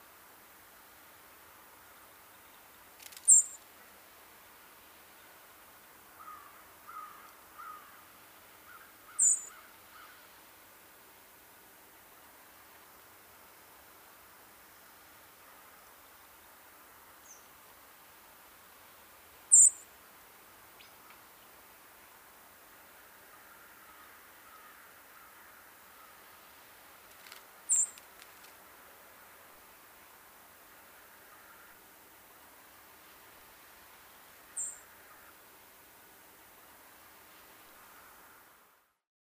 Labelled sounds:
White-throated Sparrow (Zonotrichia albicollis)